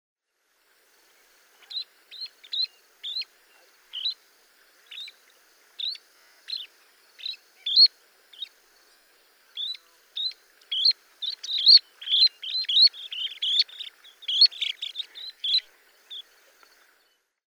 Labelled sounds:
Least Sandpiper (Calidris minutilla)
- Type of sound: call
- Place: Biolab Road, Canaveral National Seashore, Brevard County, Florida, United States
- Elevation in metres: 0
- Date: 2013-07-20 08:31
- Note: Least Sandpiper calls among a spread out feeding flock of mostly Least Sandpipers